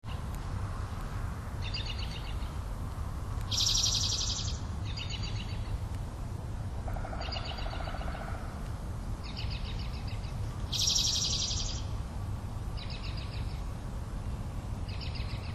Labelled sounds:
Spotted Towhee (Pipilo maculatus)
- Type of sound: song
- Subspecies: oregonus
- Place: Mount Douglas Park, Victoria, British Columbia, Canada
- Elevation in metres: 50
- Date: 2011-03-03 08:00